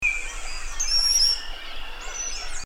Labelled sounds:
Brown-headed Cowbird (Molothrus ater)
- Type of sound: call
- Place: 3 km south of Fishing Lake, SK, Canada
- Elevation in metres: 3
- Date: 2013-05-18 06:44
- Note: Male whistle. Recorded on a Marantz PMD661 recorder using a Sennheiser ME66 microphone